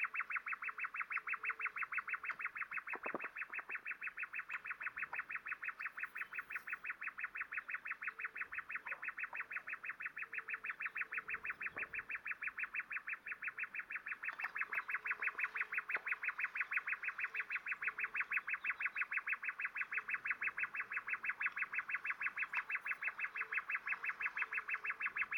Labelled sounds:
Slender-tailed Nightjar (Caprimulgus clarus)
- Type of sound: song